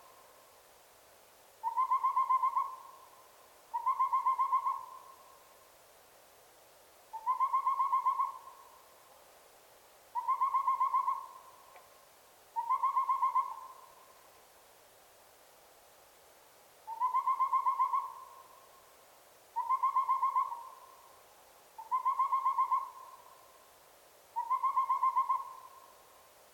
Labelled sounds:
Boreal Owl (Aegolius funereus)
- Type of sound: song